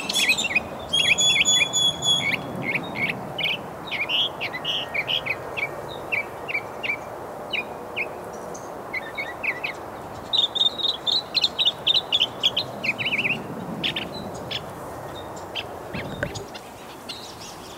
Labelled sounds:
Northern Mockingbird (Mimus polyglottos)
- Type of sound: song